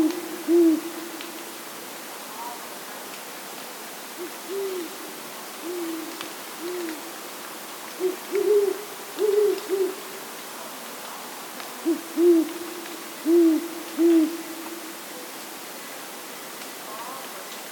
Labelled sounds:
Great Horned Owl (Bubo virginianus)